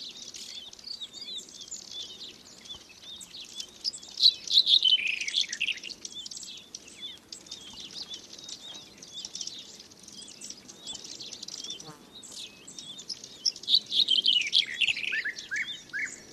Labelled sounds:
Red-headed Bunting (Emberiza bruniceps)